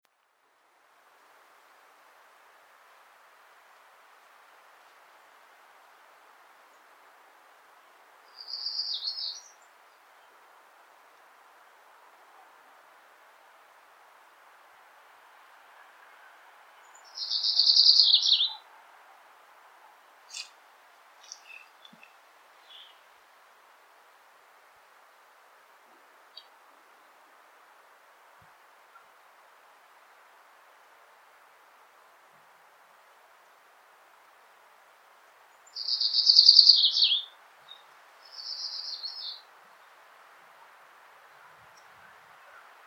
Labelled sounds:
Black-throated Grey Warbler (Setophaga nigrescens)
- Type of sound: song
- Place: Reehers Camp, Timber, Washington County, Oregon, United States
- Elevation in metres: 340
- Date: 2018-07-01 13:39